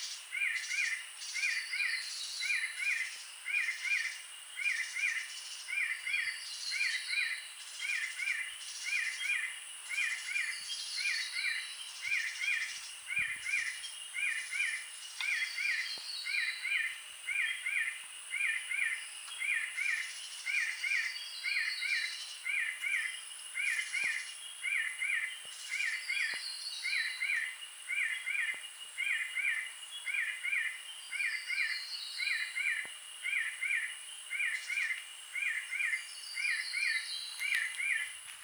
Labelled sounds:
Yellow-browed Camaroptera (Camaroptera superciliaris)
- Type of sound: song